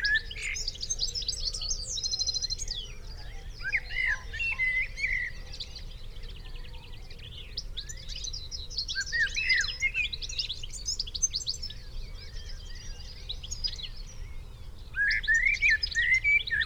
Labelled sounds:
European Goldfinch (Carduelis carduelis)